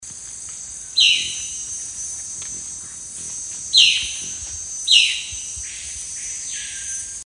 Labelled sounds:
Violaceous Jay (Cyanocorax violaceus)
- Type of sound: call
- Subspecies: violaceus
- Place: Orellana: 'Maxus' road km 37 (27 km SSE Pompeya), Ecuador
- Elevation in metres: 250
- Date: 1994-07-19 09:50